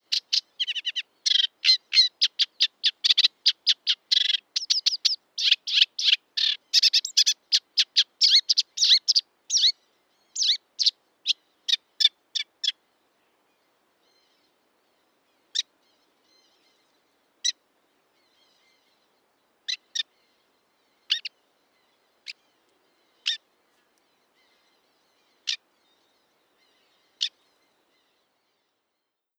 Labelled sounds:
Eurasian Reed Warbler (Acrocephalus scirpaceus)
- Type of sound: song
- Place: Aardlapalu, Kastre Rural Municipality, Tartu maakond, Estonia
- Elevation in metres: 30
- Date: 2021-07-11 06:00